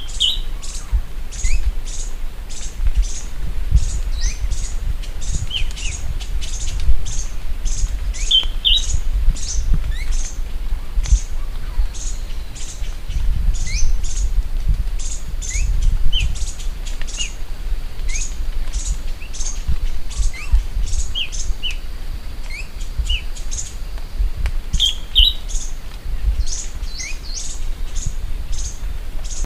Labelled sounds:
Pallid Spinetail (Cranioleuca pallida)
- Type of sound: song